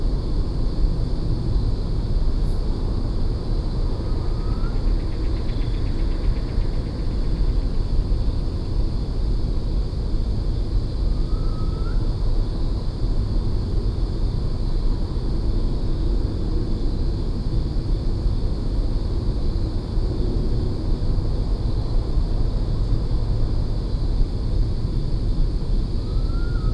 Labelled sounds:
Eastern Screech Owl (Megascops asio)
- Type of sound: call
- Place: Elkins Park, PA, United States
- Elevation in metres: 60
- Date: 2013-08-25 03:05